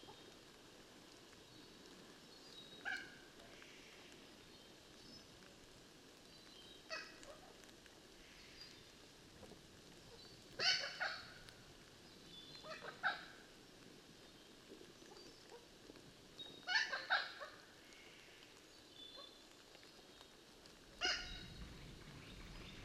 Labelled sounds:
Thick-billed Parrot (Rhynchopsitta pachyrhyncha)
- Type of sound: call